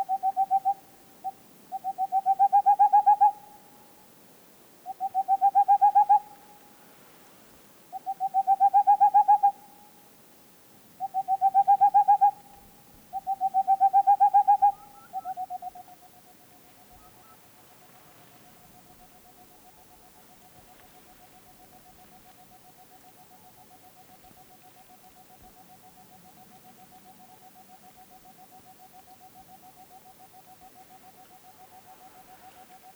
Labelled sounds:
Boreal Owl (Aegolius funereus)